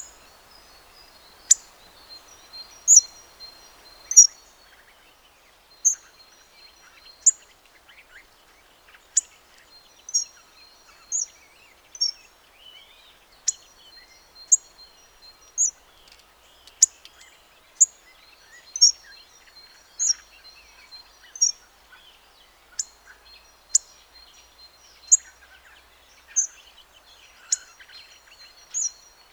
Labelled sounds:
Hawfinch (Coccothraustes coccothraustes)
- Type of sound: call